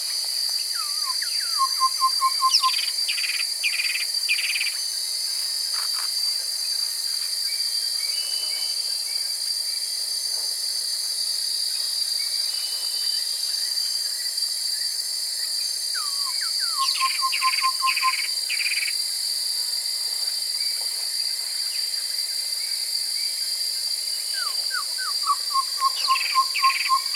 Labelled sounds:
Black-throated Babbler (Stachyris nigricollis)
- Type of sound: song
- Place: Panti Bird Sanctuary, Johor, Malaysia
- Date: 2019-04-13 10:50